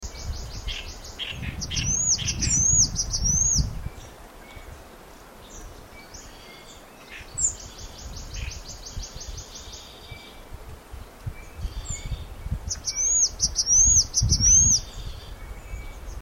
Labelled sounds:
Grey Penduline Tit (Anthoscopus caroli)
- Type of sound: Call
- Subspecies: hellmayri
- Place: Ndumo Game Reserve, South Africa
- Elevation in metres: 40
- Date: 2010-07-05 12:00